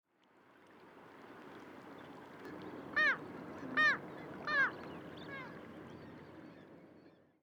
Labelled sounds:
Black-legged Kittiwake (Rissa tridactyla)
- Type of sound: call
- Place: Nome, Nome Census Area, Alaska, United States
- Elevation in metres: 0
- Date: 2017-06-06 19:27